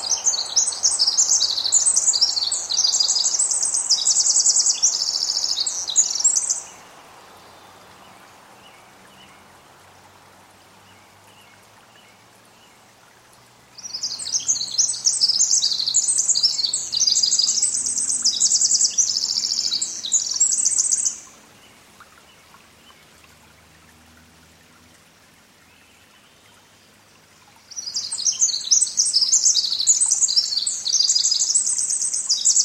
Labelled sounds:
Pacific Wren (Troglodytes pacificus)
- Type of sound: song